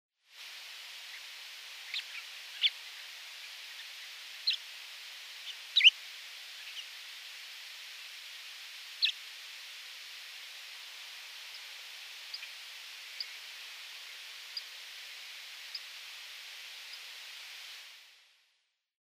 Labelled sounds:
Pacific Golden Plover (Pluvialis fulva)
- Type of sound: call
- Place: Barr al Hikman, Oman
- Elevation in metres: 0
- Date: 2012-11-24 08:15
- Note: Calls of perched birds